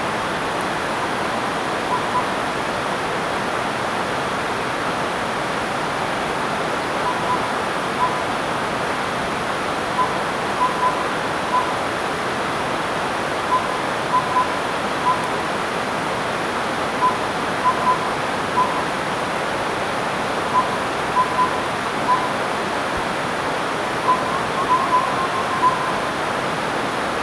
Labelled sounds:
Collared Owlet (Taenioptynx brodiei)